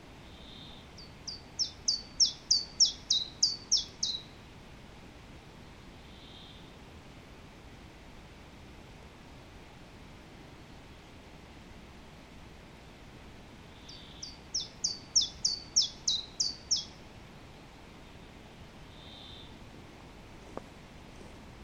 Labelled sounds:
Common Chiffchaff (Phylloscopus collybita)
- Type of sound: song